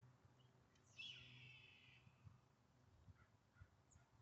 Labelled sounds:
Red-tailed Hawk (Buteo jamaicensis)
- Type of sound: call
- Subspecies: calurus
- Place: Sand Canyon, Santa Clarita, Los Angeles County, California, United States
- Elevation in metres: 515
- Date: 2021-02-15 16:12